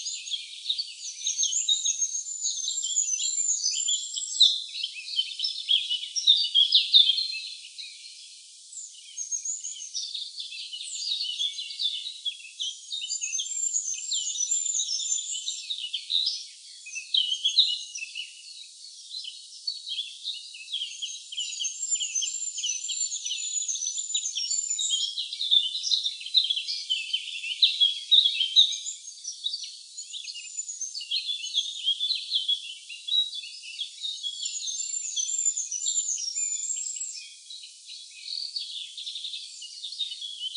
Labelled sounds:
Goldcrest (Regulus regulus)
- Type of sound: song